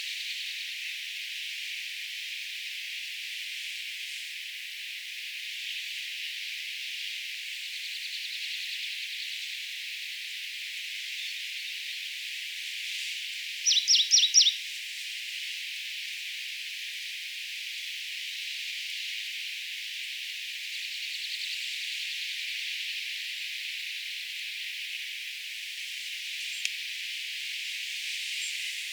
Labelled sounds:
Dusky Warbler (Phylloscopus fuscatus)
- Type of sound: song